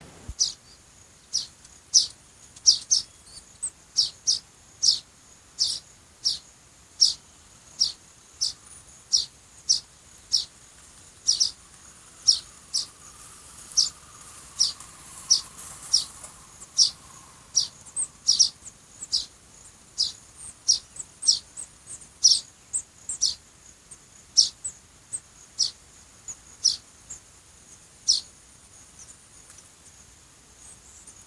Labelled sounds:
Streaked Weaver (Ploceus manyar)
- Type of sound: begging call, call
- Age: adult, nestling
- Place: Chennai, Kanchipuram, Tamil Nadu, India
- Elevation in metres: 10
- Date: 2020-10-02 10:00